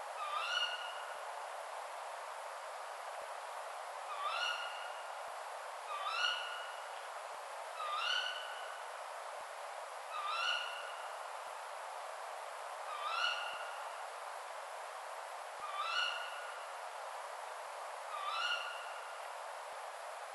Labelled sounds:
Tawny Owl (Strix aluco)
- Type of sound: call